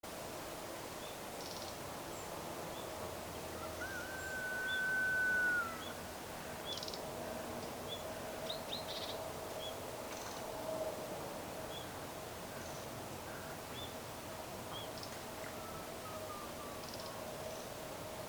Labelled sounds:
Red-breasted Flycatcher (Ficedula parva)
- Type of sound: alarm call
- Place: Kharabalinskiy rayon, Astrakhanskaya oblast', Russian Federation
- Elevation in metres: -20
- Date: 2016-10-15 08:00